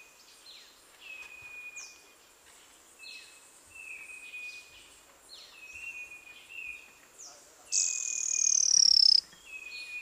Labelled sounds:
Slate-throated Gnatcatcher (Polioptila schistaceigula)
- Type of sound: call, song? and calls
- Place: Ecuador Rio Silanche, Pedro Vicente Maldonado, Pichincha, Ecuador
- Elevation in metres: 450
- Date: 2010-07-21 11:50